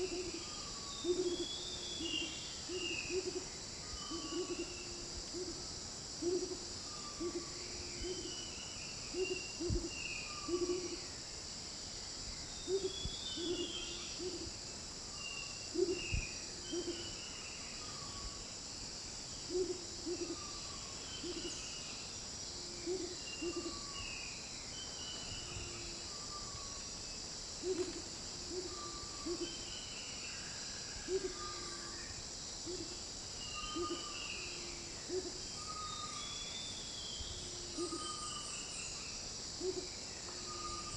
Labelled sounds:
Rufous Motmot (Baryphthengus martii)
- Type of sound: song